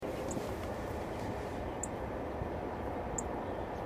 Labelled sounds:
Rustic Bunting (Emberiza rustica)
- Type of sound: call
- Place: AnKeng, Taipei, Taiwan
- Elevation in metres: 20
- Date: 2009-12-04 07:00